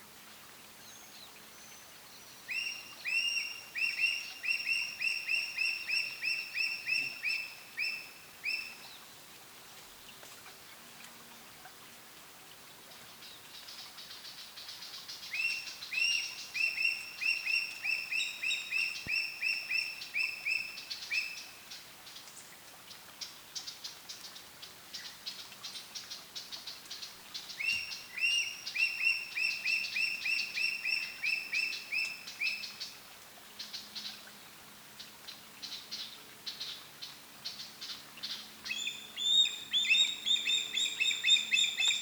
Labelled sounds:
Black Hawk-Eagle (Spizaetus tyrannus)